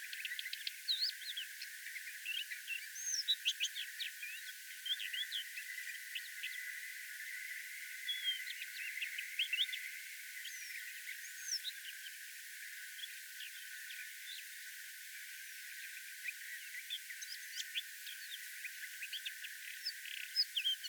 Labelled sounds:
Hume's Whitethroat (Sylvia althaea)
- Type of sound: song